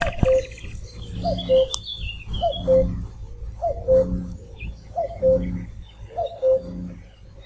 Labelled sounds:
Common Cuckoo (Cuculus canorus)
- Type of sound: song
- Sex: male
- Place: Fontanetto Po, Province of Vercelli, Piedmont, Italy
- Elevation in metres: 150
- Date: 2013-05-14 11:30